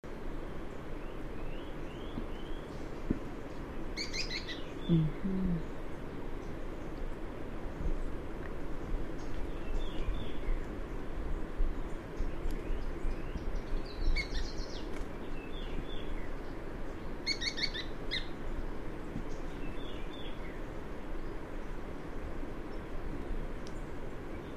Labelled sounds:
Sulphur-bellied Tyrannulet (Mecocerculus minor)
- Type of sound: call
- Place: Quebrada Honda, Chotas, Cajamarca, Peru
- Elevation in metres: 2700
- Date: 2008-08-14 09:45
- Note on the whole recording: We saw a Tyrannulet here. The only ones in the notebook are Mecocerculus stictopterus and M. poecilocercus. This sound belongs to neither of those and I suppose we may have mistaken this bird for either of them, most likely M.poecilocercus. Sound matches recording of M.minor from Ecuador quite well, and does not match my own recording of M.calopterus from Laquipampa. apparently a tiny range extension